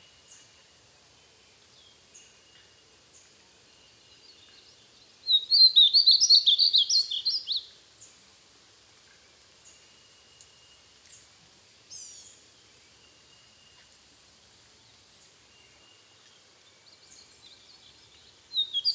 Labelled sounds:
Painted Bunting (Passerina ciris)
- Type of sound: song